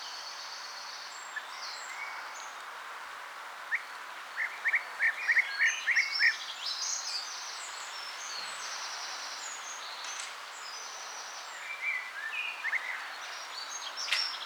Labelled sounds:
European Bee-eater (Merops apiaster)
- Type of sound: call
- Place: De Koog, Texel, North Holland, Netherlands
- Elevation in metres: 0
- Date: 2014-04-26 16:00